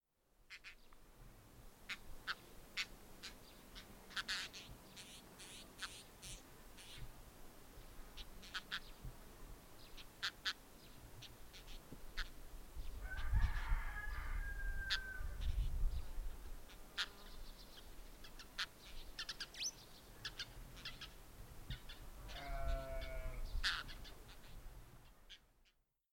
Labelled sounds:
Pied Wheatear (Oenanthe pleschanka)
- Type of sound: begging call, call
- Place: near Bel-Tam yurt camp, Tong, Issyk-Kul Region, Kyrgyzstan
- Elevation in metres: 1600
- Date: 2019-07-30 08:00